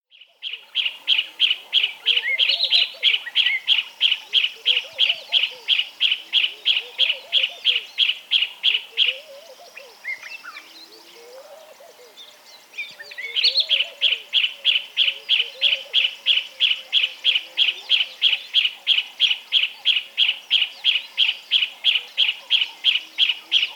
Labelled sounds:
Yellow-breasted Apalis (Apalis flavida)
- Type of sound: song
- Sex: male
- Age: adult
- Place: Lake Panic, Skukuza, Kruger Park, Mpumalanga, South Africa
- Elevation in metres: 300
- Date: 1994-12-02 06:10
- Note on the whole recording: A spotted hyaena can also be heard in the distance